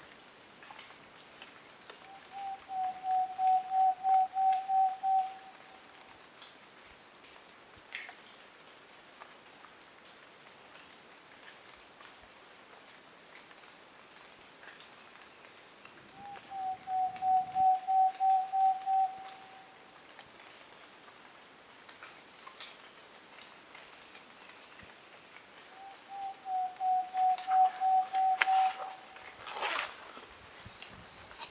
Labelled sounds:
Thrush-like Antpitta (Myrmothera campanisona)
- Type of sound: song
- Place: Sistemas de Trilhas do PPBio, Parque Nacional do Viruá, Caracaraí, Roraima, Brazil
- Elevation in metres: 80
- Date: 2018-03-13 06:30